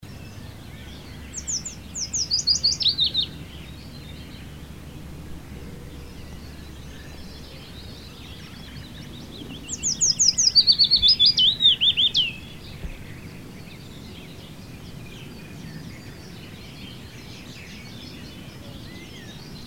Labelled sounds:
Willow Warbler (Phylloscopus trochilus)
- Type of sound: song
- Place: Porsemosen, Denmark
- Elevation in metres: 10
- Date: 2020-05-21 07:56